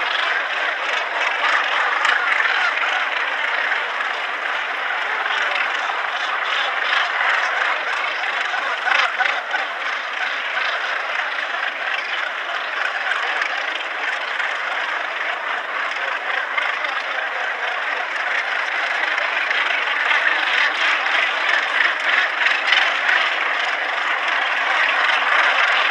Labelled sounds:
Northern Gannet (Morus bassanus)
- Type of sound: call